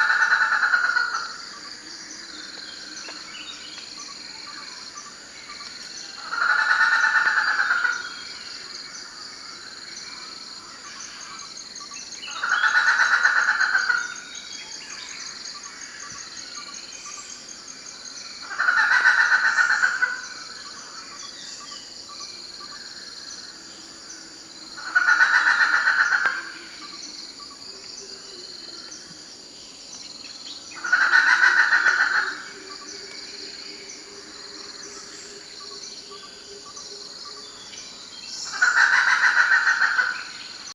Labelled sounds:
Germain's Peacock-Pheasant (Polyplectron germaini)
- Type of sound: song